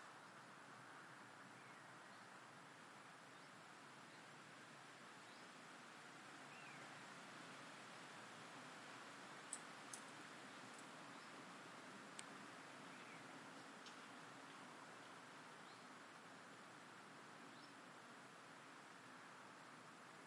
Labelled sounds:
Common Buzzard (Buteo buteo)
- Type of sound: flight call